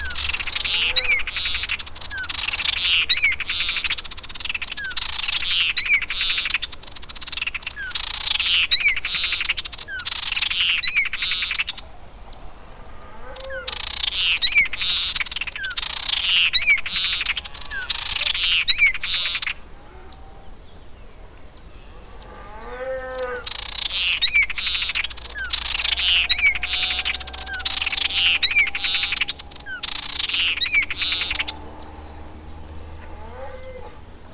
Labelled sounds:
Apolinar's Wren (Cistothorus apolinari)
- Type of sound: song
- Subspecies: apolinari
- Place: Vereda Suse, Aquitania, Lago de Tota (5.495, -72.948) - Aquitania, Boyacá, Colombia
- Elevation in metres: 3015
- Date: 2020-03-15 08:30